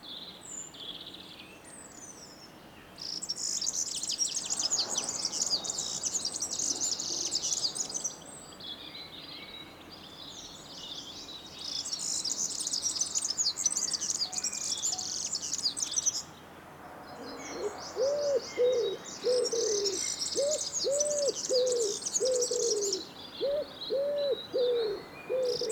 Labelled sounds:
European Serin (Serinus serinus)
- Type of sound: song